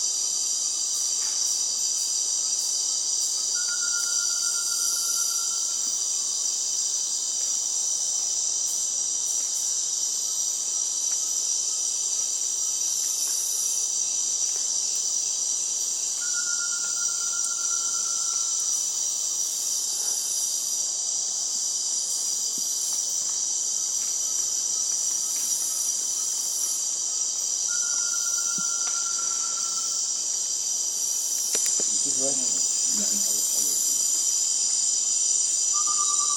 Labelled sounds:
Amazonian Pygmy Owl (Glaucidium hardyi)